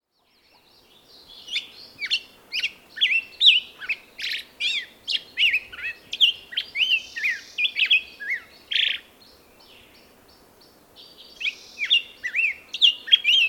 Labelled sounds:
Black-headed Grosbeak (Pheucticus melanocephalus)
- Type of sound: song
- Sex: male
- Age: adult
- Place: Rose Canyon, Santa Catalina Mtns, Pima County, Arizona, United States
- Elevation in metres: 2100
- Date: 2022-06-01 07:39
- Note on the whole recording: Singing from a low box elder maple in the understory beneath tall conifers